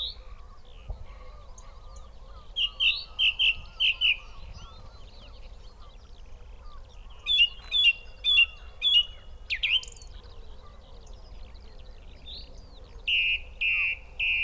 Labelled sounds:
Song Thrush (Turdus philomelos)
- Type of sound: song